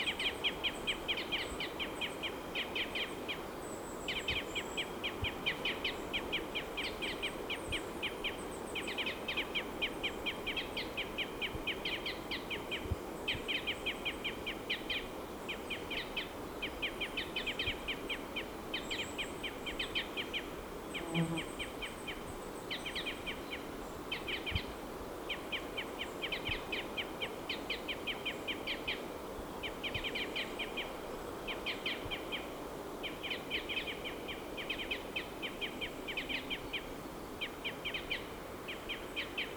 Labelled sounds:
Red Crossbill (Loxia curvirostra)